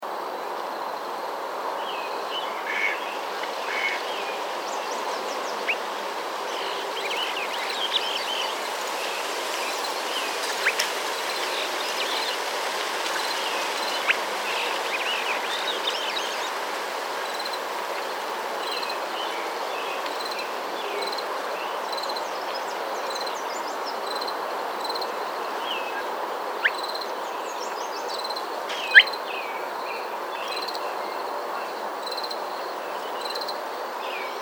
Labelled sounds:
Swainson's Thrush (Catharus ustulatus)
- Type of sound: call, song
- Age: adult
- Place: Cosumnes River Preserve, Sacramento County, California, United States
- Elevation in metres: 10
- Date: 2022-05-12 08:00
- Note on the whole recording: one bird calling close by and another distant bird singing at 8, 16, 62, 86, and 97 seconds